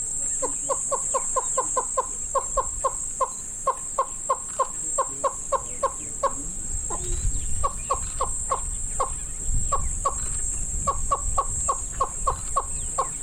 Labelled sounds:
Southern Yellow-billed Hornbill (Tockus leucomelas)
- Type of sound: call, song
- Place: Okaukuejo, Oshana Region, Namibia
- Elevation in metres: 1100
- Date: 2016-10-25 16:30